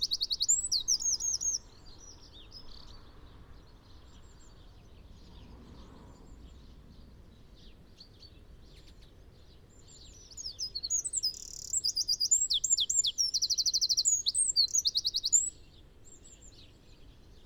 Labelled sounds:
Eurasian Wren (Troglodytes troglodytes)
- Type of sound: song